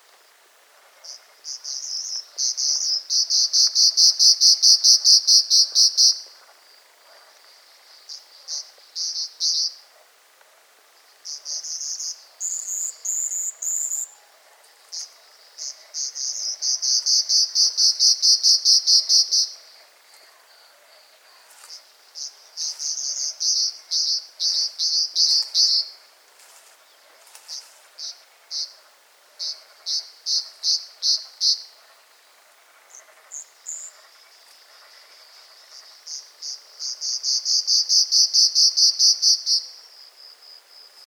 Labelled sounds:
Cyprus Wheatear (Oenanthe cypriaca)
- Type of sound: song